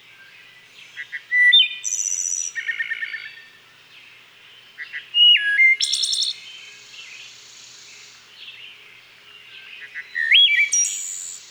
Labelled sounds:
Wood Thrush (Hylocichla mustelina)
- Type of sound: dawn song